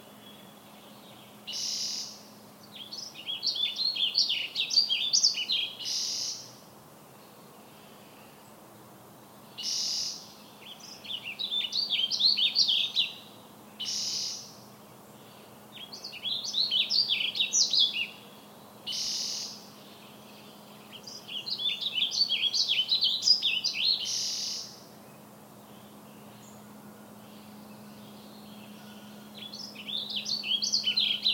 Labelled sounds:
Warbling Vireo (Vireo gilvus)
- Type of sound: song
- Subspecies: swainsoni
- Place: Larry Scott Trail/Discovery Rd Pond, Port Townsend, Jefferson County, Washington, United States
- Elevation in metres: 30
- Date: 2021-05-14 08:00